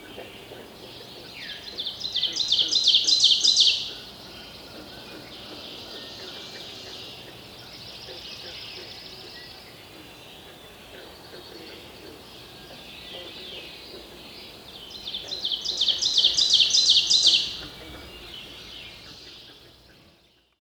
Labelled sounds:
Ovenbird (Seiurus aurocapilla)
- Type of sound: song